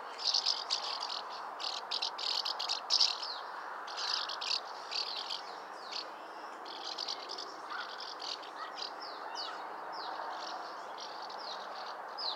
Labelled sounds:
Common House Martin (Delichon urbicum)
- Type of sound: flight call